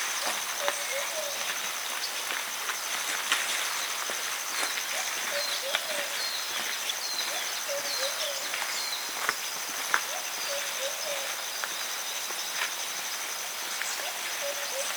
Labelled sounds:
Plumbeous Pigeon (Patagioenas plumbea)
- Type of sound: song
- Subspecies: bogotensis
- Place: Wildsumaco, 5km NW Guagua Sumaco, Napo, Ecuador
- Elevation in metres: 1400
- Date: 2012-04-03 10:24